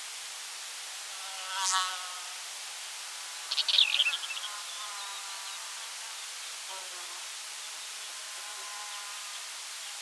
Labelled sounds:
Western Black-eared Wheatear (Oenanthe hispanica)